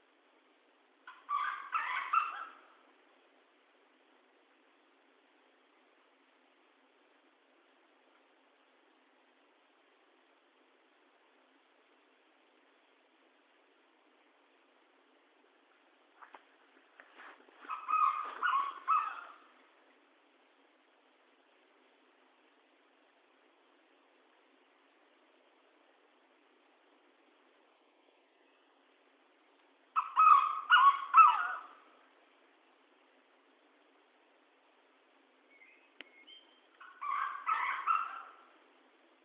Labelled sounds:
Grey Junglefowl (Gallus sonneratii)
- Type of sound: call